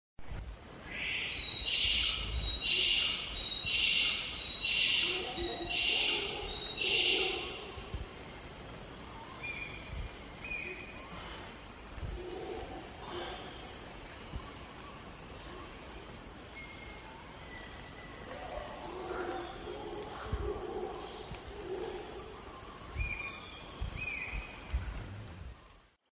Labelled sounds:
Purple-throated Fruitcrow (Querula purpurata)
- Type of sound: song
- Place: Romerón, Nicaragua
- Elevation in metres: 0